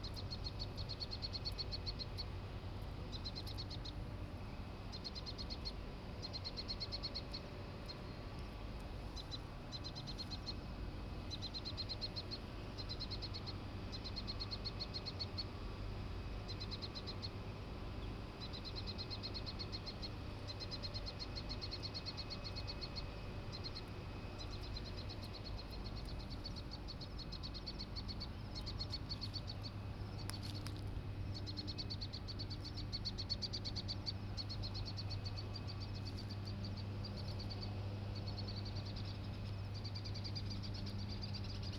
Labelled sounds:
Ashy Prinia (Prinia socialis)